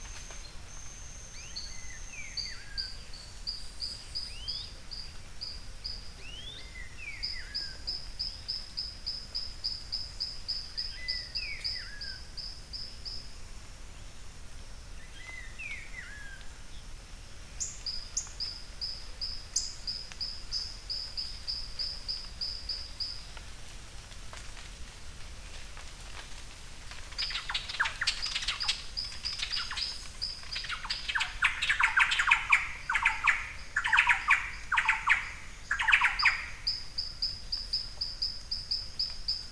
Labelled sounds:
Thrush-like Wren (Campylorhynchus turdinus)
- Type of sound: song